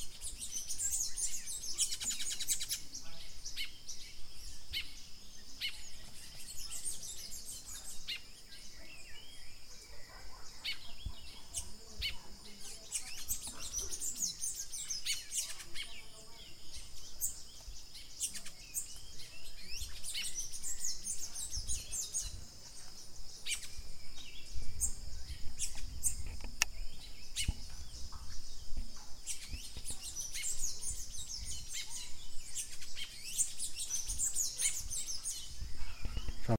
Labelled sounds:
Palm Tanager (Thraupis palmarum)
- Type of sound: call